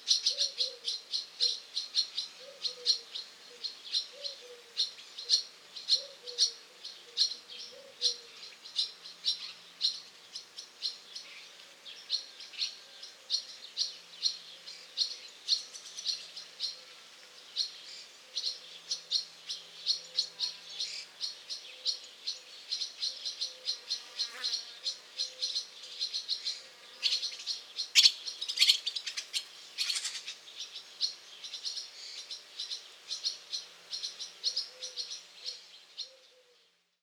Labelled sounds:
Barn Swallow (Hirundo rustica)